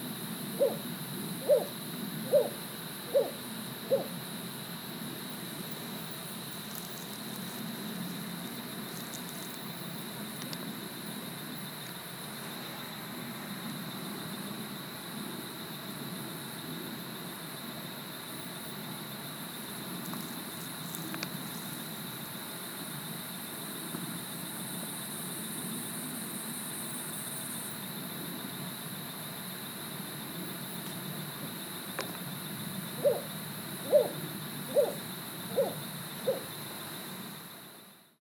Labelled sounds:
Mottled Owl (Strix virgata)
- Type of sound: song